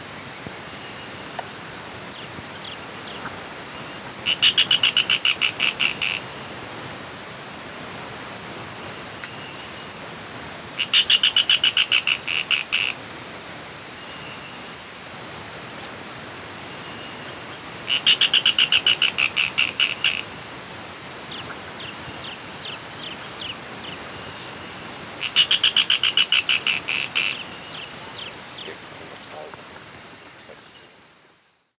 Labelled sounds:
White-bellied Spinetail (Mazaria propinqua)
- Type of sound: song